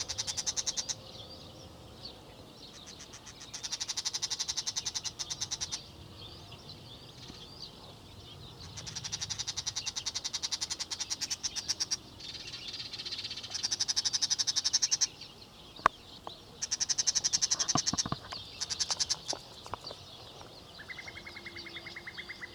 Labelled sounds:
Woodchat Shrike (Lanius senator)
- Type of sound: alarm call